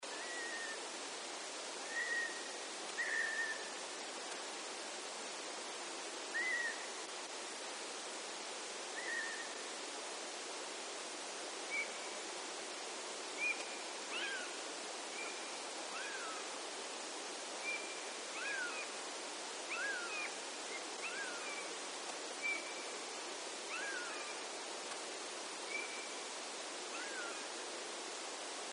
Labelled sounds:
Canada Jay (Perisoreus canadensis)
- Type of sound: call
- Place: Birch Creek, Alaska, United States
- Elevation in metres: 420
- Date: 2013-08-02 09:14